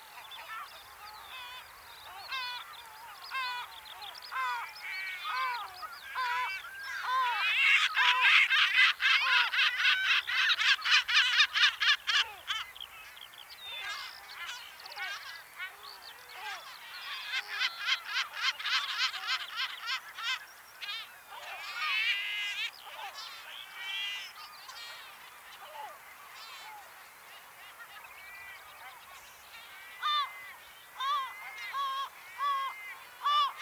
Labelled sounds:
Lesser Black-backed Gull (Larus fuscus)